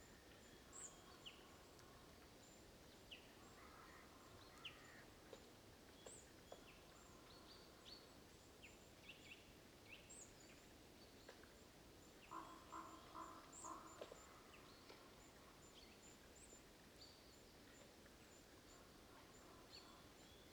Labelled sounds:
Northern Raven (Corvus corax)
- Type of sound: flight call